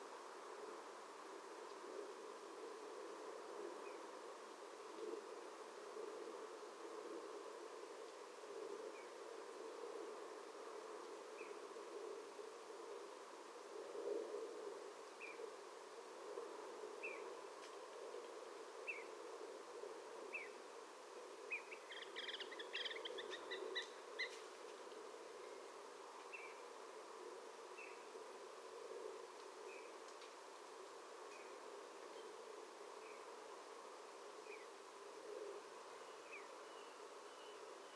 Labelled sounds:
Eurasian Dotterel (Charadrius morinellus)
- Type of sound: nocturnal flight call
- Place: Sandwich, Kent, England, United Kingdom
- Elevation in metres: 0
- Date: 2020-08-11 03:45
- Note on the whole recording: Unusual song-like burst during call sequence, probably not from this bird. Suspect Little Owl?